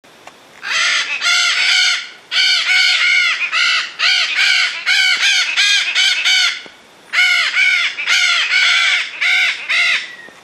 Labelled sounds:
Red-shouldered Macaw (Diopsittaca nobilis)
- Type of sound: song
- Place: Santa Rita do Novo Destino, Goiás, Chácara Jayrson, Brazil
- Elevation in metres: 500
- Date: 2017-09-07 16:37